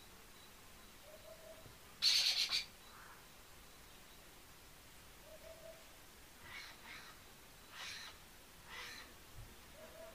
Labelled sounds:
Lesser Kestrel (Falco naumanni)